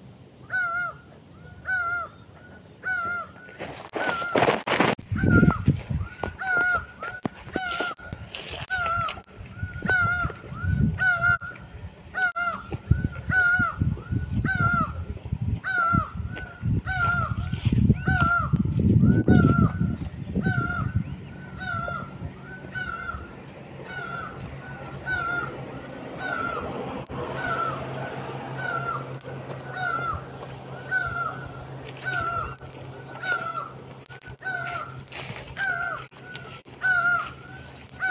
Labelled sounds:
Laughing Falcon (Herpetotheres cachinnans)
- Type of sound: song